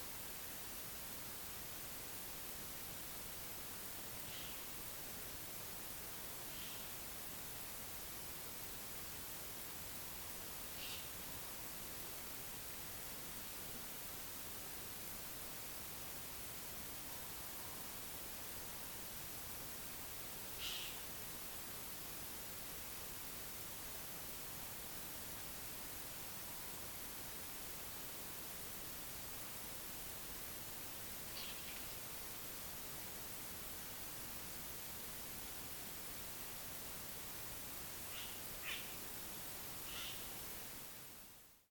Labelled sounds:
Long-eared Owl (Asio otus)